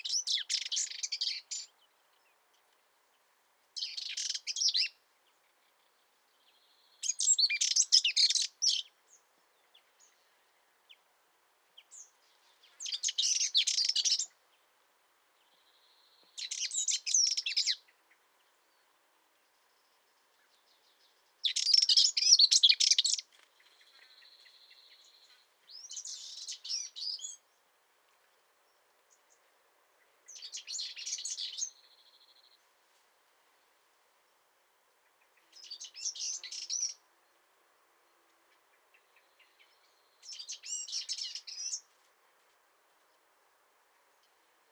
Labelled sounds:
Moltoni's Warbler (Curruca subalpina)
- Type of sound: song